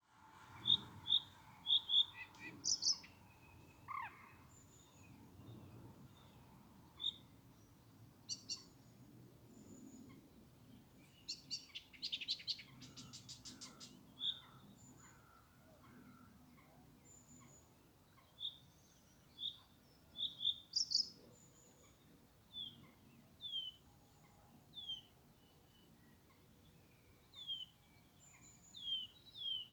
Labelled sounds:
Blyth's Reed Warbler (Acrocephalus dumetorum)
- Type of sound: imitation, song, mimicry/imitation
- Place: Netevallei, Lier Anderstad, Belgium
- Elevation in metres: 10
- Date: 2022-06-26 19:47